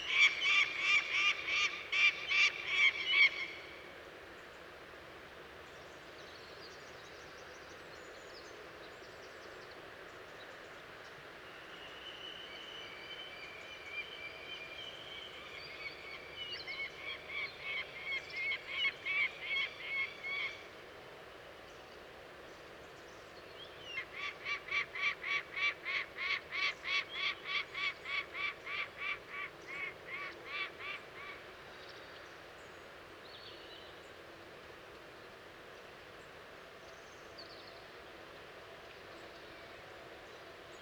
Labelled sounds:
Peregrine Falcon (Falco peregrinus)
- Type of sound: call